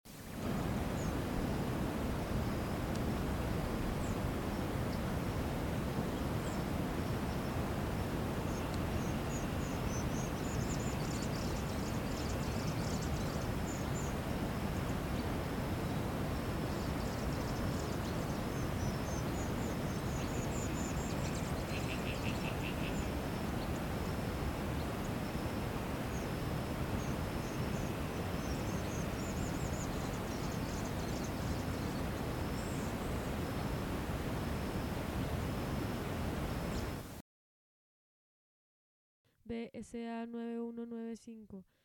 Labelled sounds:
Black-capped Tanager (Stilpnia heinei)
- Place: Vereda Carrizal, Sisavita, Colombia
- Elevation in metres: 2150
- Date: 2002-03-02